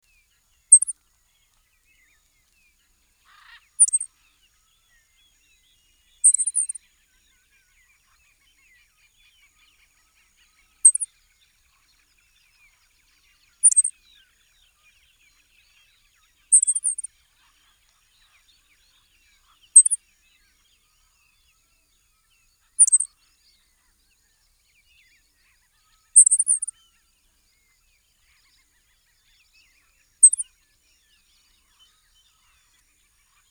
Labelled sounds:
Black-masked Finch (Coryphaspiza melanotis)
- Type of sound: song
- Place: Barba Azul Nature Reserve, Beni, Bolivia
- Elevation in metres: 150
- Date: 2014-09-12 08:00
- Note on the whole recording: natural vocalizations; song from a male bird perched on a small bush in tall grassland